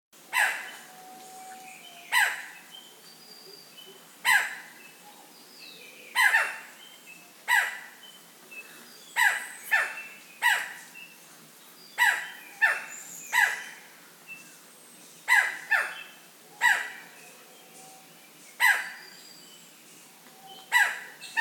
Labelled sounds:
Barred Forest Falcon (Micrastur ruficollis)
- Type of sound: song
- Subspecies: guerilla
- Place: Reserva de la Biosfera de Los Tuxtlas, Veracruz, Mexico
- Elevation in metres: 1170
- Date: 2009-03-19 06:30